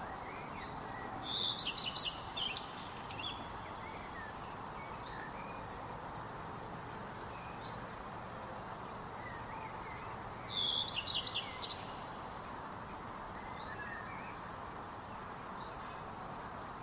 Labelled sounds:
Common Redstart (Phoenicurus phoenicurus)
- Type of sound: song